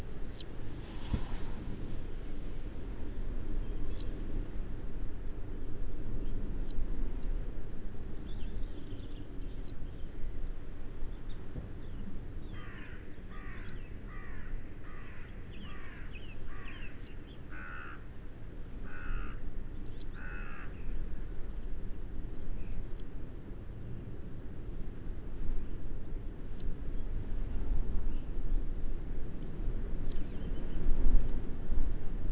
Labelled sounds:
Great Tit (Parus major)
- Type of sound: call
- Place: Ryedale District (near Helperthorpe), North Yorkshire, England, United Kingdom
- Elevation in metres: 80
- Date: 2018-02-20 07:29